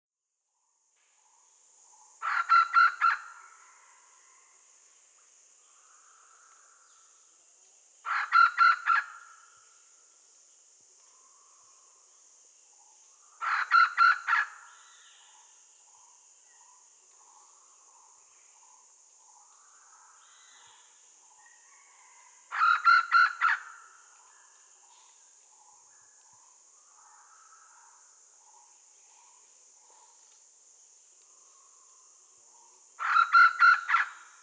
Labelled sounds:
Grey Peacock-Pheasant (Polyplectron bicalcaratum)
- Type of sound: song
- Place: Tambon Huai Mae Priang, Amphoe Kaeng Krachan, Chang Wat Phetchaburi, Thailand
- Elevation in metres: 380
- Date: 2016-02-16 15:30
- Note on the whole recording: Same as XC327440